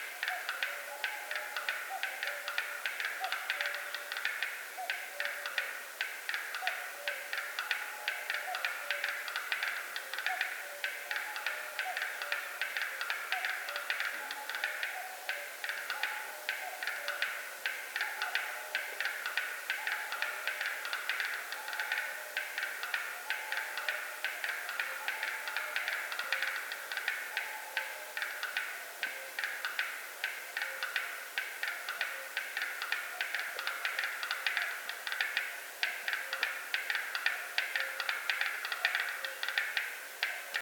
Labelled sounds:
Black-billed Capercaillie (Tetrao urogalloides)
- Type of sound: call